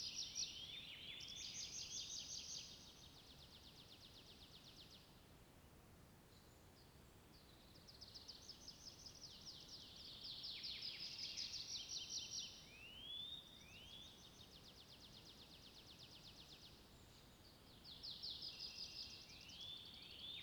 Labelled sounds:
Tree Pipit (Anthus trivialis)
- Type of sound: song